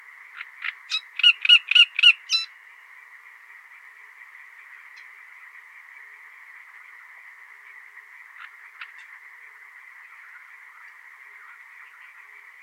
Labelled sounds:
Great Reed Warbler (Acrocephalus arundinaceus)
- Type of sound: song